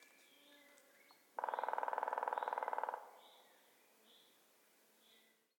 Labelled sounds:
Grey-headed Woodpecker (Picus canus)
- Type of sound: drumming
- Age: adult
- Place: Poleski NP, Gmina Urszulin, Włodawa County, Lublin Voivodeship, Poland
- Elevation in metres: 170
- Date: 2024-04-17 14:30
- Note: drums on the poplar trunk